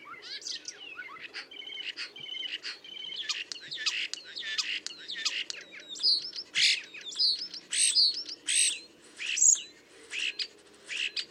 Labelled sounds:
Common Starling (Sturnus vulgaris)
- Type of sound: song